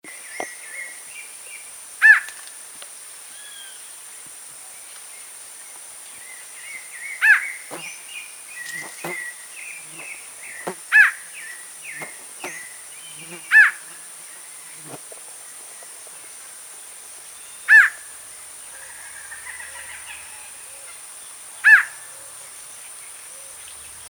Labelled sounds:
Chestnut-backed Antshrike (Thamnophilus palliatus)
- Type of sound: call
- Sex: male
- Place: Reserva Ecológica de Guapi Açu (REGUA), RJ, Brazil
- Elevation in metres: 40
- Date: 2017-09-18 15:30
- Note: In dense tangle of vines and small trees near wetland, about 20ft away